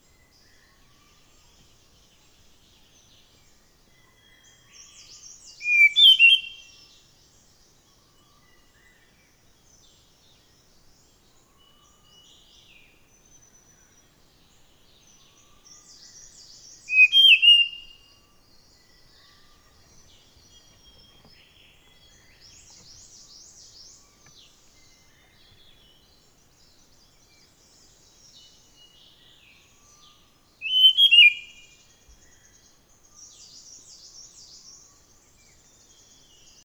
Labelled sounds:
Blue-fronted Robin (Cinclidium frontale)
- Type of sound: song